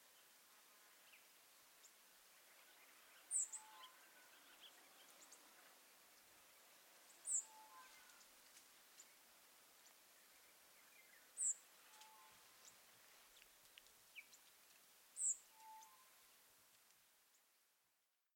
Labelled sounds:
Abyssinian Slaty Flycatcher (Melaenornis chocolatinus)
- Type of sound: call